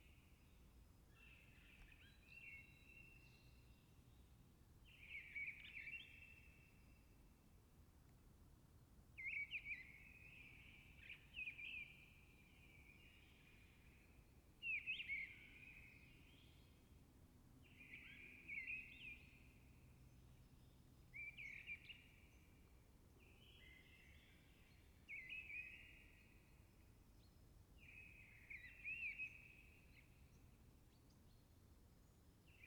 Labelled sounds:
Mistle Thrush (Turdus viscivorus)
- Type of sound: song